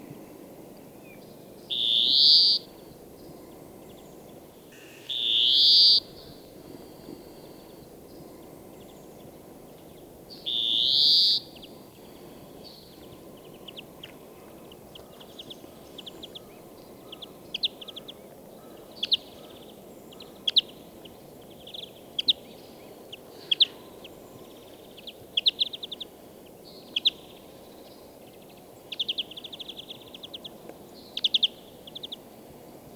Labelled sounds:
European Greenfinch (Chloris chloris)
- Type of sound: call, song
- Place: Helgøya, Ringsaker, Hedmark, Norway
- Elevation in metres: 280
- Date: 2023-03-20 16:53